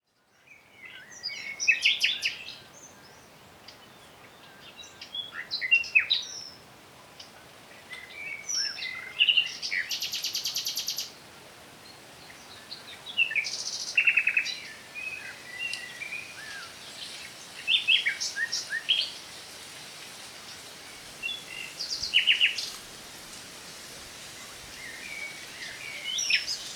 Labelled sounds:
Common Nightingale (Luscinia megarhynchos)
- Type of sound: song
- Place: Entroncamento da Ribeira da Assêca e Pego do Inferno, Tavira, Faro, Portugal
- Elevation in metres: 10
- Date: 2022-04-01 18:45